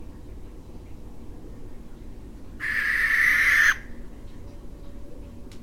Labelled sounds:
Western Barn Owl (Tyto alba)
- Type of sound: call
- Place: West Ealing, Greater London, England, United Kingdom
- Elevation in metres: 40
- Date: 2021-04-06 01:47